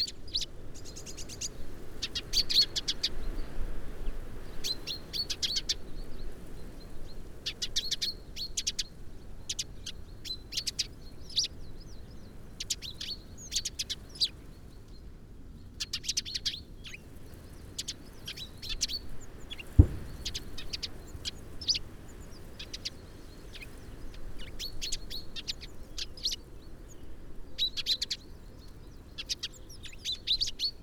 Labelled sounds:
Eurasian Tree Sparrow (Passer montanus)
- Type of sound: call